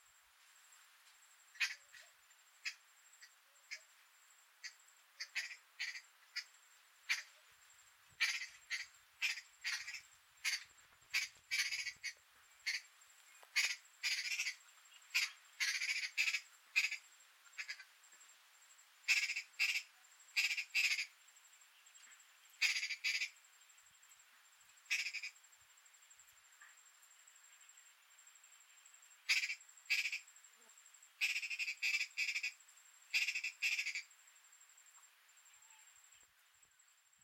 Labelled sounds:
Blackcap Babbler (Turdoides reinwardtii)
- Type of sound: call
- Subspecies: reinwardtii
- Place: Toubab Dialaw, Thiès, Senegal
- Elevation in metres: 10
- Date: 2016-03-27 18:00
- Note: Small group calling while feeding in dense tangles in near-dry riverbed